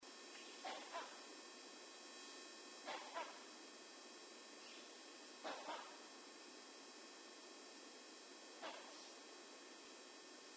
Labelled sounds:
Rhinoceros Hornbill (Buceros rhinoceros)
- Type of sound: call
- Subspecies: rhinoceros
- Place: Genting Highlands, Bentong, Selangor, Malaysia
- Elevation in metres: 1700
- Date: 2014-11-30 08:11